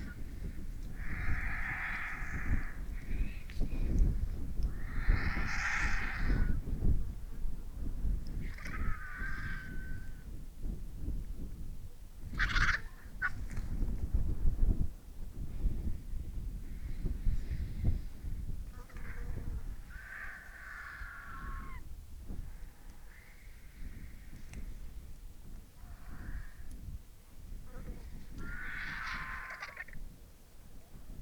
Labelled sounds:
Griffon Vulture (Gyps fulvus)
- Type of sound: call